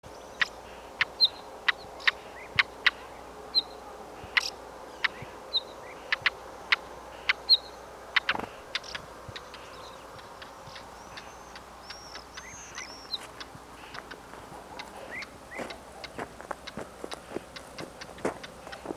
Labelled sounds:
Northern Wheatear (Oenanthe oenanthe)
- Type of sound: alarm call
- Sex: male
- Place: Kozlovskiy rayon, Chuvashia, Russian Federation
- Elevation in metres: 50
- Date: 2015-07-17 16:30